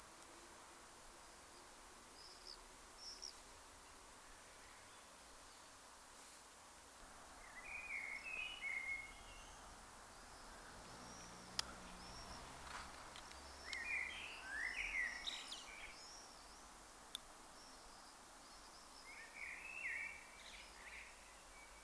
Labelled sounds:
Common Swift (Apus apus)
- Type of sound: call, flight call, song
- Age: adult, juvenile
- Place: Great Britain (near Wallington), Greater London, England, United Kingdom
- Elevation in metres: 80
- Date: 2020-07-13 21:30
- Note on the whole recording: Amplified with High Pass Filter to remove background audio. First 5 mins recorded with just Tascam DR-05x, then Depusheng shotgun microphone plugged in. Screaming group of adults and juveniles after local breeding - perhaps around 40-50 flying overhead